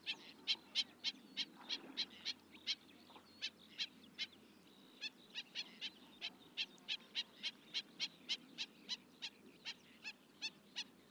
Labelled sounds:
Black-winged Stilt (Himantopus himantopus)
- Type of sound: call